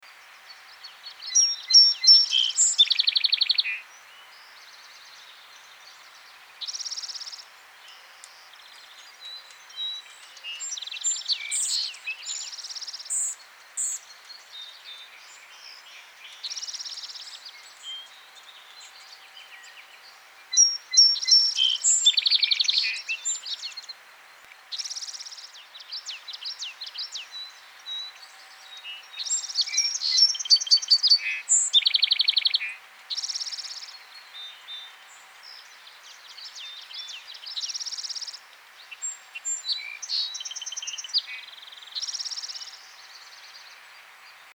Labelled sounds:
Song Sparrow (Melospiza melodia)
- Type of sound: song
- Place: San Joquin Wildlife Sanctuary, Irvine, Orange County, California, United States
- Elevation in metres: 10
- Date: 2015-05-17 10:25